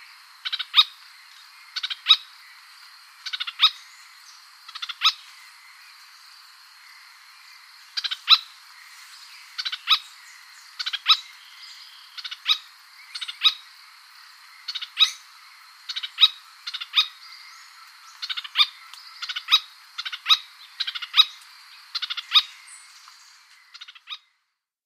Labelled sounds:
Rufous-capped Spinetail (Synallaxis ruficapilla)
- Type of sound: song